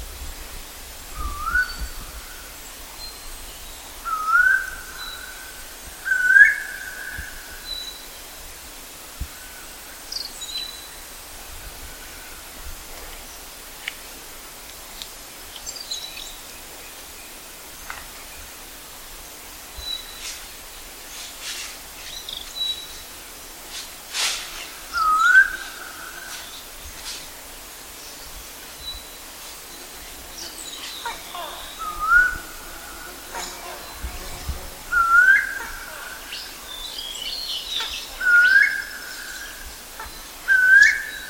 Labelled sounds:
Pacific Koel (Eudynamys orientalis)
- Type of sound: call